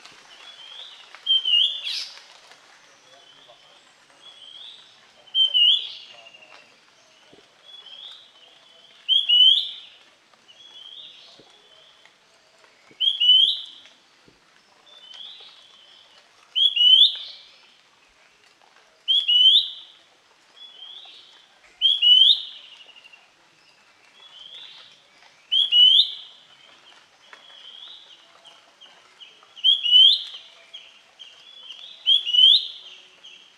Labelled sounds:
Javan Black-capped Babbler (Pellorneum capistratum)
- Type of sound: call, song
- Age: adult
- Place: Kecamatan Nyalindung, Kabupaten Sukabumi, Jawa Barat, Indonesia
- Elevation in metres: 800
- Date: 2023-03-01 07:30
- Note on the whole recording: Same pair with XC783612. Normalized to -3dB, high pass filter at 500 hz 12 db, low pass filter at 9000 hz 12 db, minimal noise reduction. Around 2 bird in the bushes with another pair slightly far away